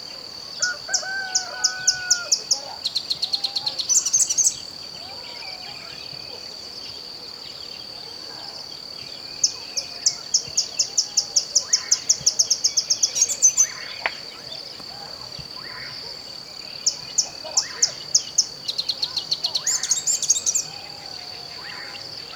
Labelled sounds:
Beautiful Sunbird (Cinnyris pulchellus)
- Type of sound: call, song
- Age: adult
- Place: Gwassi South (near Magunga), Gwassi, Homa Bay County, Kenya
- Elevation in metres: 1200
- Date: 2023-06-02 07:00